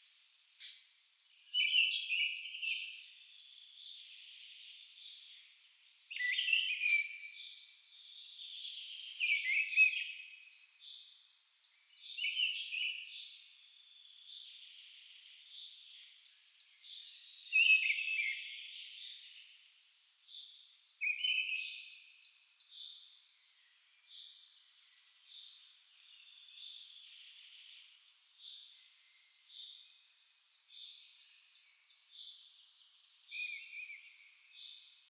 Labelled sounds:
Mistle Thrush (Turdus viscivorus)
- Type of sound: song